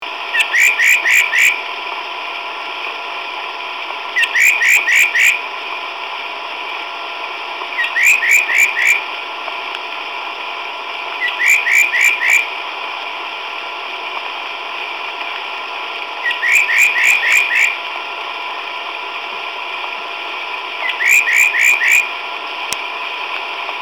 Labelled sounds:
Spot-breasted Parrotbill (Paradoxornis guttaticollis)
- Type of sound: call
- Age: adult
- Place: Kanpetlet (near Nghka), Mindat, Chin State, Myanmar
- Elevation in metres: 2900
- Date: 2017-01-30 13:00